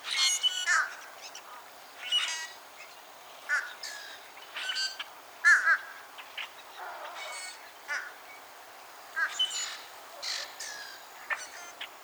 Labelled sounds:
Fish Crow (Corvus ossifragus)
- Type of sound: flight call